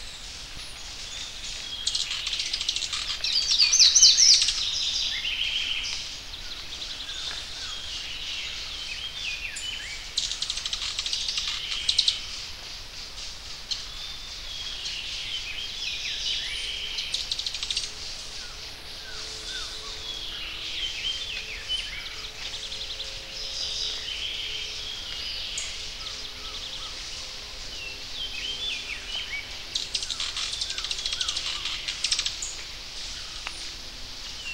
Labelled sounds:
Green-throated Mountaingem (Lampornis viridipallens)
- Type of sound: call